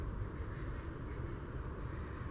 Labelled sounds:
Hawfinch (Coccothraustes coccothraustes)
- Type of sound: nocturnal flight call
- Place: Saint-Junien, Haute-Vienne, Nouvelle-Aquitaine, France
- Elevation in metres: 220
- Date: 2021-11-03 21:27